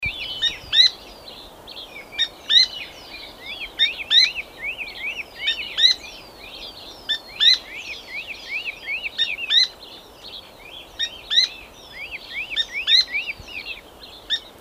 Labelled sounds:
Azara's Spinetail (Synallaxis azarae)
- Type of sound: song
- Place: Pillahuata, Cusco, Peru
- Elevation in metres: 2590
- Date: 2008-11-12 04:50